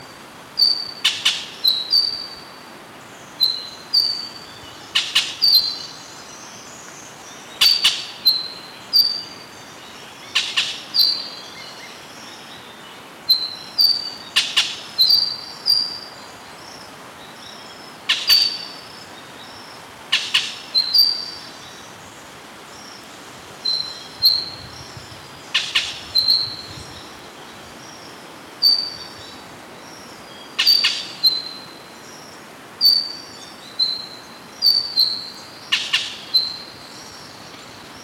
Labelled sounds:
Black-collared Jay (Cyanolyca armillata)
- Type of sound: call
- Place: Dinira National Park, Lara 2400 -, Venezuela
- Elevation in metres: 2600
- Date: 2000-07-23 07:00